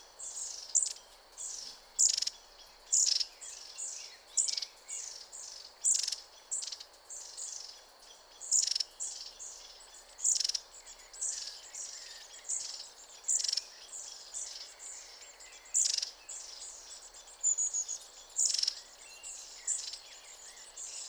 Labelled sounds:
Long-tailed Tit (Aegithalos caudatus)
- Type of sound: call